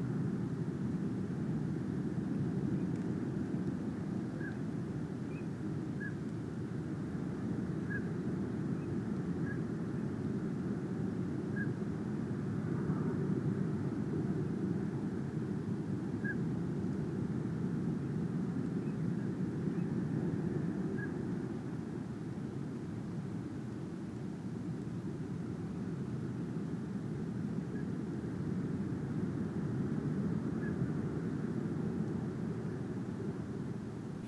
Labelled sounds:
Northern Pintail (Anas acuta)
- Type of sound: nocturnal flight call